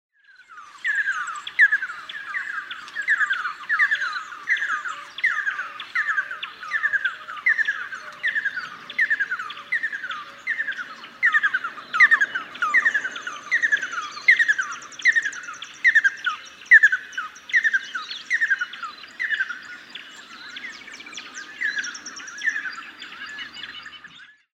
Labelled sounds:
Red-and-yellow Barbet (Trachyphonus erythrocephalus)
- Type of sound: song
- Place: Same - Kisiwani road, Kilimanjaro, Tanzania
- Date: 2019-11-01 07:00